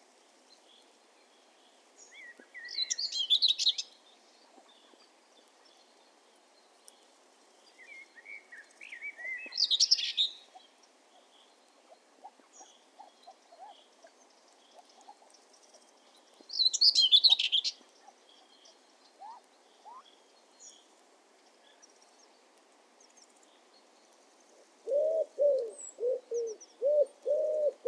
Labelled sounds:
Common Wood Pigeon (Columba palumbus)
- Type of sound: song